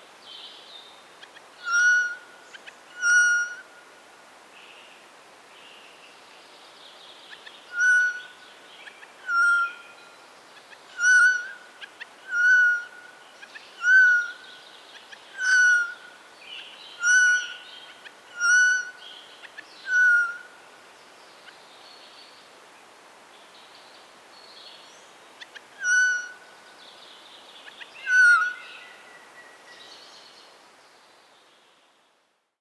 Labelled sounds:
Eurasian Jay (Garrulus glandarius)
- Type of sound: song